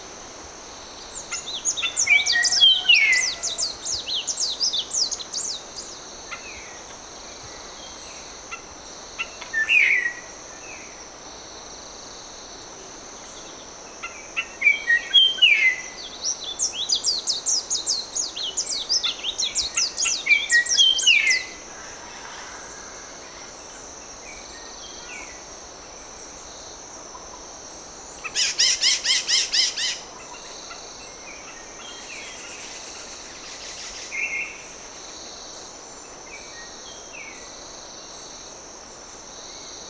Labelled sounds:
Philippine Bulbul (Hypsipetes philippinus)
- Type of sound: call, song
- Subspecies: saturatior
- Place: Mount Kitanglad, Mindanao, Philippines
- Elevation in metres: 1300
- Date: 2014-03-24 15:50